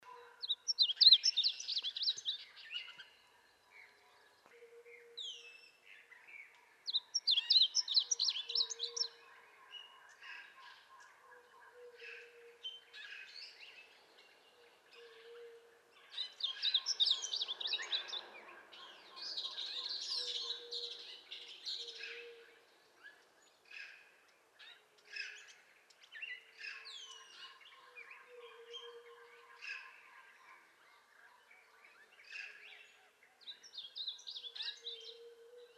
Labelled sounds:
Varied Bunting (Passerina versicolor)
- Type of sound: song
- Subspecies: dickeyae
- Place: Minas Nuevas, Álamos, Sonora, Mexico
- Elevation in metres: 400
- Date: 2018-05-15 05:40
- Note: interval shortened at 0:04